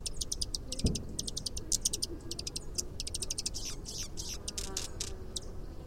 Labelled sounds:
White-eared Hummingbird (Basilinna leucotis)
- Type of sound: call, song
- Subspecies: leucotis
- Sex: male
- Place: PARQUE ECOLOGICO AJUSCO MEDIO, Mexico
- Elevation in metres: 2700
- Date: 2015-08-08 09:00